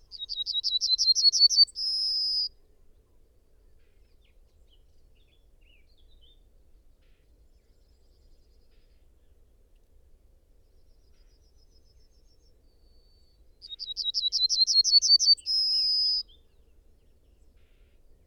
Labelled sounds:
Yellowhammer (Emberiza citrinella)
- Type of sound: song